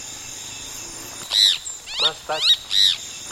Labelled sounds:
Moustached Treeswift (Hemiprocne mystacea)
- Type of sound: flight call
- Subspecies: confirmata
- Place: Weda, Central Halmahera, North Maluku, Indonesia
- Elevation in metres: 200
- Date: 2013-09-15 16:30
- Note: Several birds in flight over a clearing